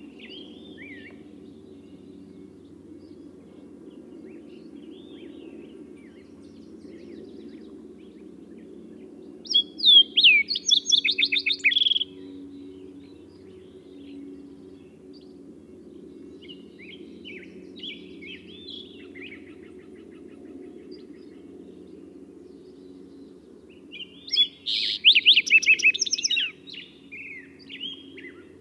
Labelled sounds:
Thick-billed Fox Sparrow (Passerella megarhyncha)
- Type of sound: song